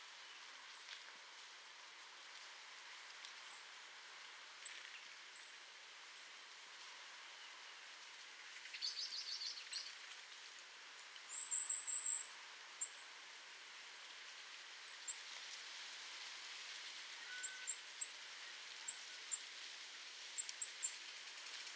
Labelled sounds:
Goldcrest (Regulus regulus)